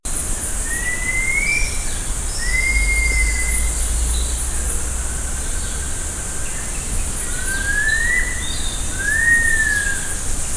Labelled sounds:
Barred Puffbird (Nystalus radiatus)
- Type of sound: song
- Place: San Francisco Nature Reserve, Torti, Panama
- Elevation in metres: 320
- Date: 2017-05-13 08:08